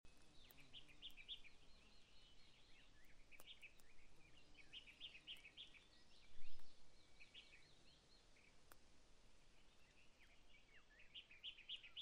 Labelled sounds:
Collared Finchbill (Spizixos semitorques)
- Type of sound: song
- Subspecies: semitorques
- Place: Guangyuan Shi, Sichuan Sheng, China
- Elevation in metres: 1400
- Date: 2016-05-31 10:30
- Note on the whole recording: In dense second growth with scattered pines